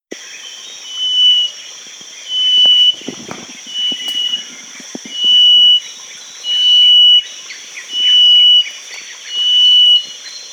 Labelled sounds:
Black-faced Rufous Warbler (Bathmocercus rufus)
- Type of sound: song
- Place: Kakamega, Kenya
- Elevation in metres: 1600
- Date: 2016-03-26 08:20